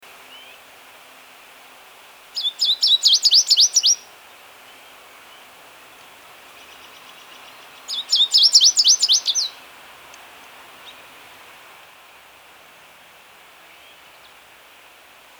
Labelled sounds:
American Goldfinch (Spinus tristis)
- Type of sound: song
- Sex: male
- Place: Yampa River Botanic Park, Routt Co, Colorado, United States
- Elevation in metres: 2100
- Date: 2015-04-25 17:32